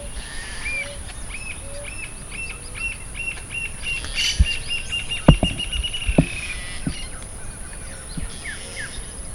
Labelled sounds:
Rufous-tailed Jacamar (Galbula ruficauda)
- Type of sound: song
- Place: Itapiranga, Amazonas, Brazil
- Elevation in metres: 10
- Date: 2016-07-02 08:30